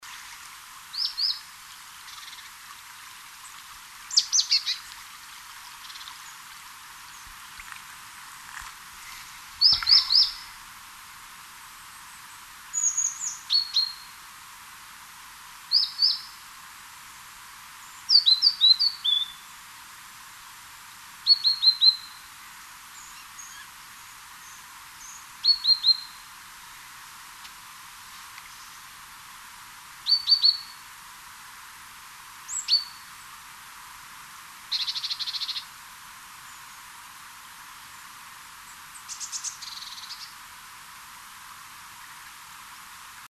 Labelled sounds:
Great Tit (Parus major)
- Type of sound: call
- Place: Haunstetter Wald, Schwaben, Bayern, Germany
- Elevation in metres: 500
- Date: 2017-11-01 11:00